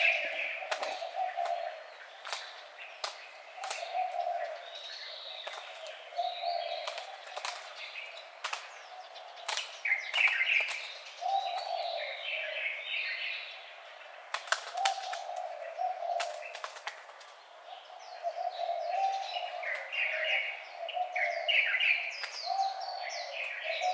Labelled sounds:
Spotted Dove (Spilopelia chinensis)